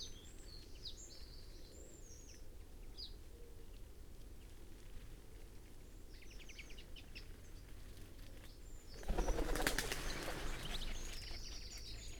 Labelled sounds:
European Goldfinch (Carduelis carduelis)